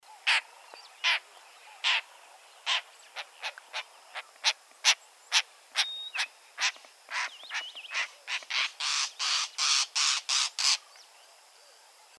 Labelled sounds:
Lilac-breasted Roller (Coracias caudatus)
- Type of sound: call
- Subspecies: lorti
- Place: Shaba National Reserve, Kenya
- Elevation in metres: 800
- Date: 2018-11-15 07:05